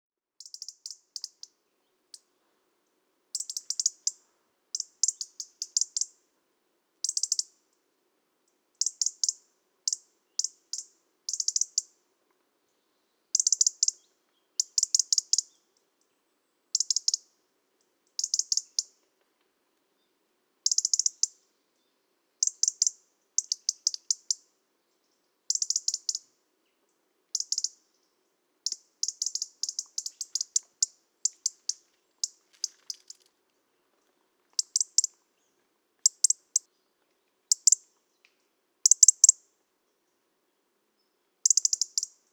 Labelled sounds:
European Robin (Erithacus rubecula)
- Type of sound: alarm call
- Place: Tivedens National Park, Västergötland, Sweden
- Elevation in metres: 170
- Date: 2017-07-20 07:25